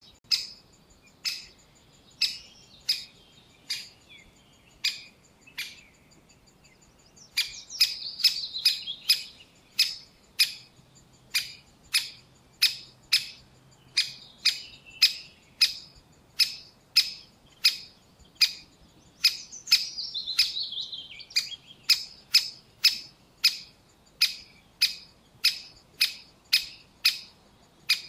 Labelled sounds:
Great Spotted Woodpecker (Dendrocopos major)
- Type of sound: alarm call, begging call
- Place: Dahme-Spreewald (near Heidesee), Brandenburg, Germany
- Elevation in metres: 50
- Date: 2015-06-03 06:10